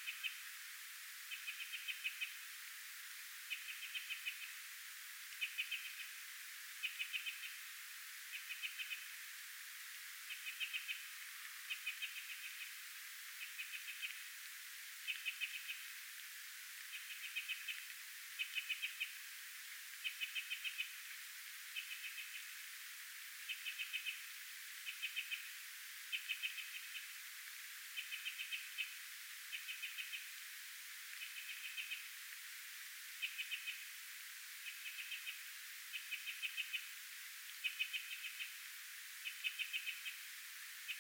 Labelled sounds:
Red Crossbill (Loxia curvirostra)
- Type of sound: call